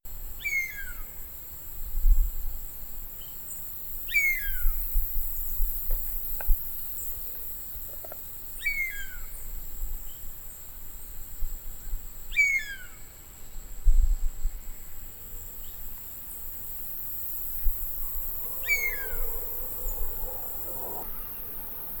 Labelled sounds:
Crane Hawk (Geranospiza caerulescens)
- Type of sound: song
- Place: Río Mono Bridge, Bayano, Panama
- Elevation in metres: 90
- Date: 2018-01-20 10:06
- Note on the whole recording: Singing from the top of a tree. Several recordings cut and merged here to avoid sounds from passing vehicles